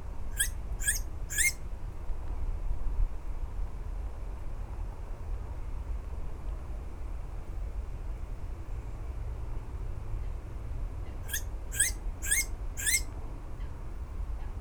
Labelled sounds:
Long-eared Owl (Asio otus)